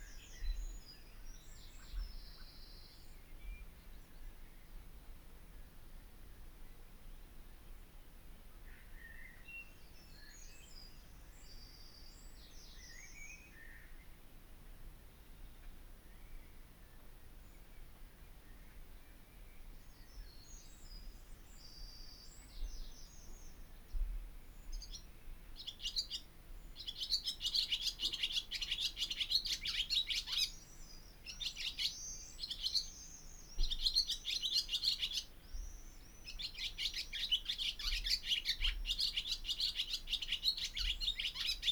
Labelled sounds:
Barn Swallow (Hirundo rustica)
- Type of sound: song